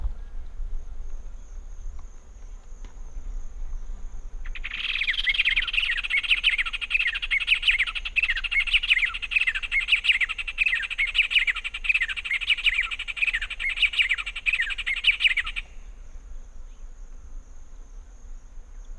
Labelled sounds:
White-rumped Tanager (Cypsnagra hirundinacea)
- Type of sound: duet, song
- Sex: female, male
- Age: adult
- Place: Riberalta (near La Paliza), Vaca Diez, Beni Department, Bolivia
- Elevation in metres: 160
- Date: 2021-08-17 08:03